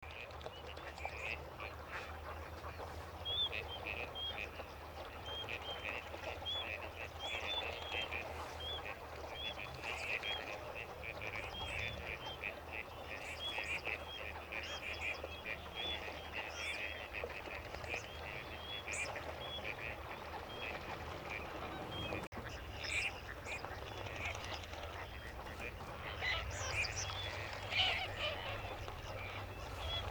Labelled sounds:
Red-crested Pochard (Netta rufina)
- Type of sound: song
- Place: Arles, Bouches-du-Rhone, Provence-Alpes-Côte d'Azur, France
- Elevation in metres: 0
- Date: 1993-12-13 15:30